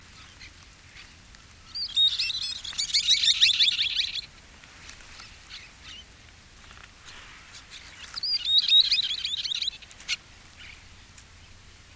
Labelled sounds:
Scimitar-billed Woodcreeper (Drymornis bridgesii)
- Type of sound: song
- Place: Aceguá, Rio Grande do Sul, Brazil
- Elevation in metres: 130
- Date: 2015-04-17 09:00